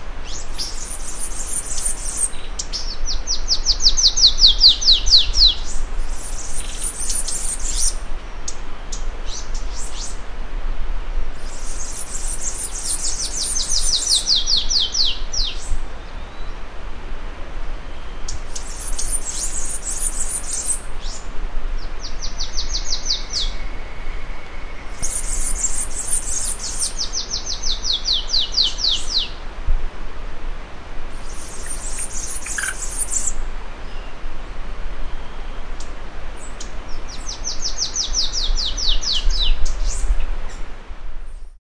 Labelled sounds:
Cuzco Warbler (Myiothlypis chrysogaster)